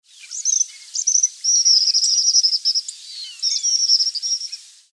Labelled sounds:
Tropical Kingbird (Tyrannus melancholicus)
- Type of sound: song
- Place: Saladillo, Buenos Aires, Argentina